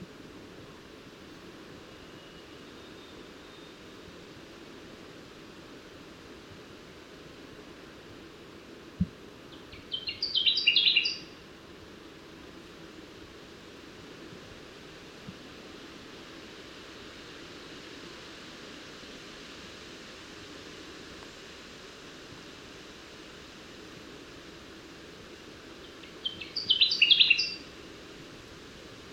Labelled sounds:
Connecticut Warbler (Oporornis agilis)
- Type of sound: song